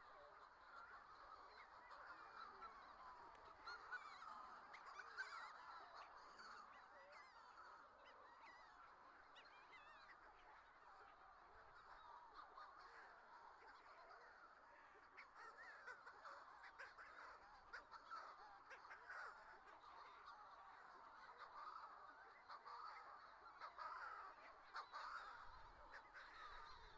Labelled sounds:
Manx Shearwater (Puffinus puffinus)